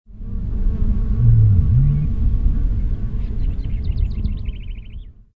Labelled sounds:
Greater Rhea (Rhea americana)
- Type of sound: song
- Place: Estancia Las Cruces, Gualeguaychu, Entre Rios, Argentina
- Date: 2001-03-11